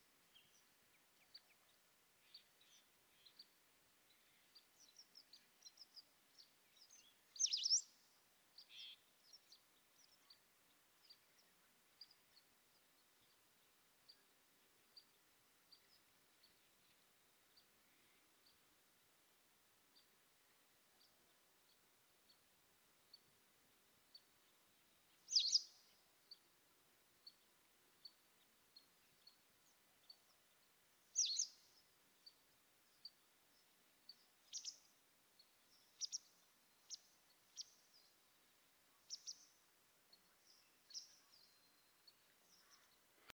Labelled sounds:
White Wagtail (Motacilla alba)
- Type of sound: call